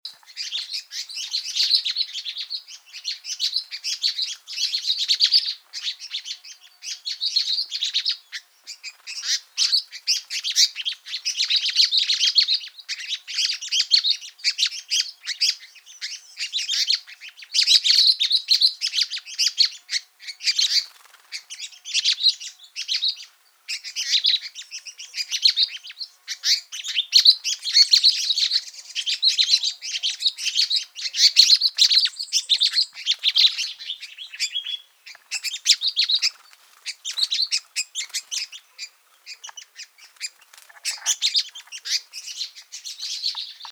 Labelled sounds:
Mascarene Paradise Flycatcher (Terpsiphone bourbonnensis)
- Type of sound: call
- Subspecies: bourbonnensis
- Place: La Roche Ecrite Nature Reserve, Réunion, France
- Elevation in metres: 1500
- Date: 2012-11-23